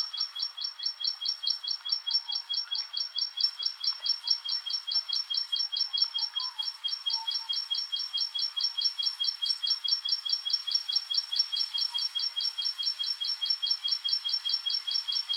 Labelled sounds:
Plain Prinia (Prinia inornata)
- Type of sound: song